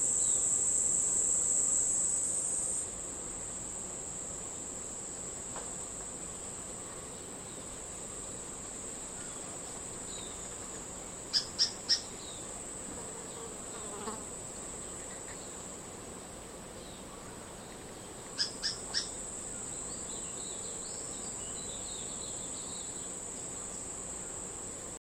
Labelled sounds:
White-eared Monarch (Carterornis leucotis)
- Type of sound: call